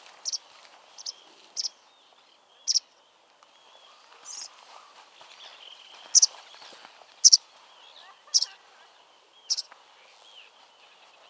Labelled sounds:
White Wagtail (Motacilla alba)
- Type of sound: call, modulated call
- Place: Western Region, Iceland
- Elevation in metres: 20
- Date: 2018-07-14 05:00